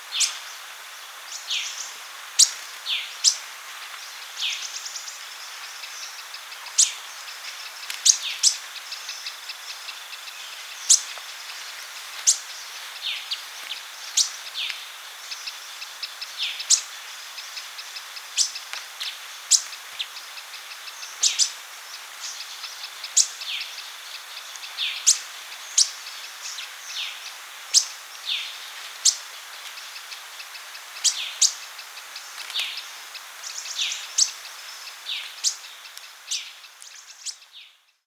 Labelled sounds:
Mrs. Gould's Sunbird (Aethopyga gouldiae)
- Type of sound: call